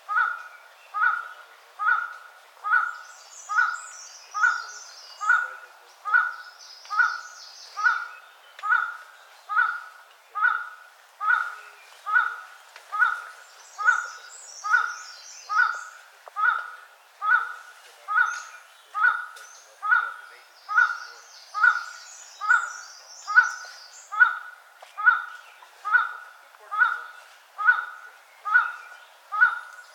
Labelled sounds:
Highland Tinamou (Nothocercus bonapartei)
- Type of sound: song